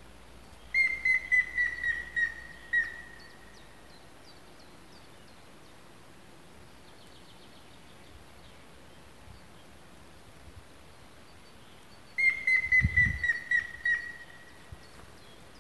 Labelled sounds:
Grey-headed Woodpecker (Picus canus)
- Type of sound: song